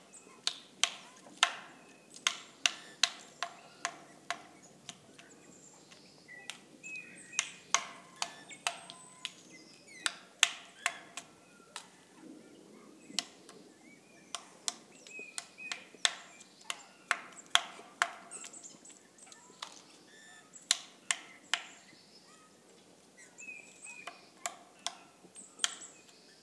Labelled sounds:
Black Woodpecker (Dryocopus martius)
- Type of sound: pecking
- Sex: female
- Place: Kylören, Västerbottens län, Sweden
- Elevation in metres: 0
- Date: 2018-03-01 12:30
- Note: Pecking on the base of thick, dying Norway spruce